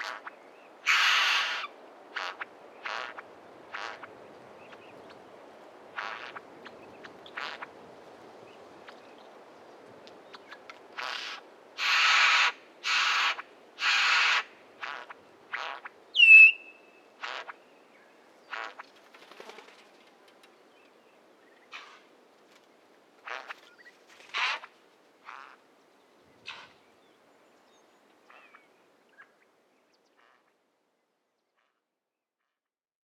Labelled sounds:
Spotted Bowerbird (Chlamydera maculata)